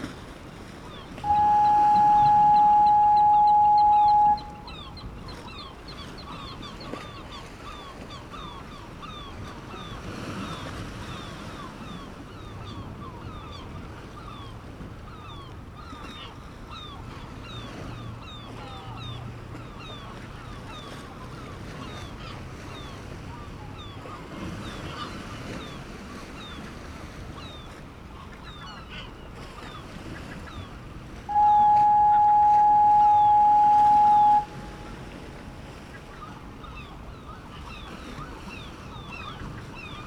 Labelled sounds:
European Herring Gull (Larus argentatus)